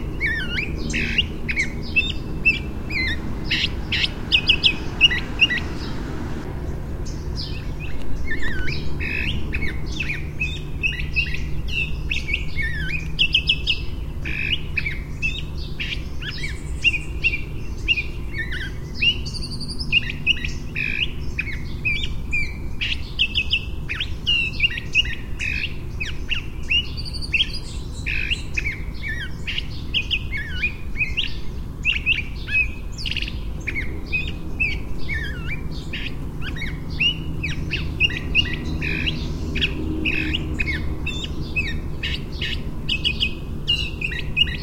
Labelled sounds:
Curve-billed Thrasher (Toxostoma curvirostre)
- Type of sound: song